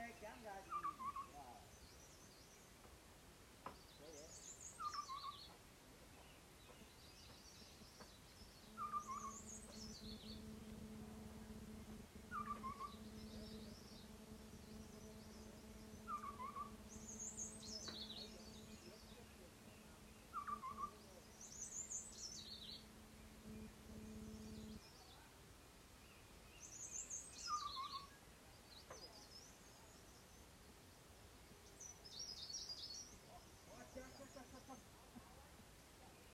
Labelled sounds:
Streak-breasted Scimitar Babbler (Pomatorhinus ruficollis)
- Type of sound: song